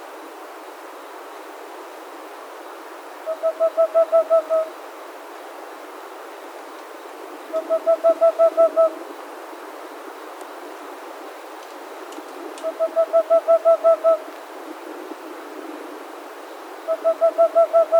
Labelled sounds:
Whiskered Screech Owl (Megascops trichopsis)